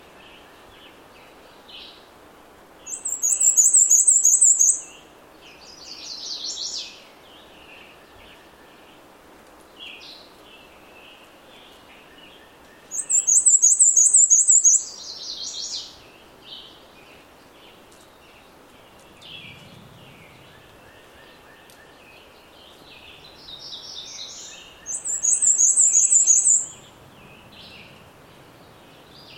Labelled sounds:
Black-and-white Warbler (Mniotilta varia)
- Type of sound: song
- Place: Chattahoochee National Forest (near Blairsville), Union County, Georgia, United States
- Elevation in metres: 750
- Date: 2014-05-20 10:30
- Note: Black-and-white Warbler song isolated from previous soundscape recording of Mountain Warblers